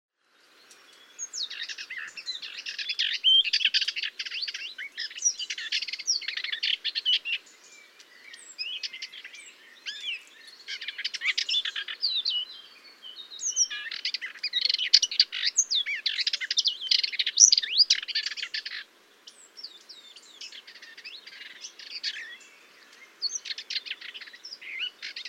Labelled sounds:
Sardinian Warbler (Curruca melanocephala)
- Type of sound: song
- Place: São Lourenço, Setúbal, Setúbal, Portugal
- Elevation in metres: 320
- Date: 2018-05-02 11:00